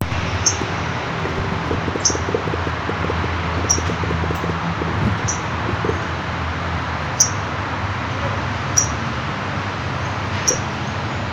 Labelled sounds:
Northern Waterthrush (Parkesia noveboracensis)
- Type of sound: call
- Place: Chacao (near Caracas), Chacao, Miranda, Venezuela
- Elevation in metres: 1000
- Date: 2023-11-09 08:00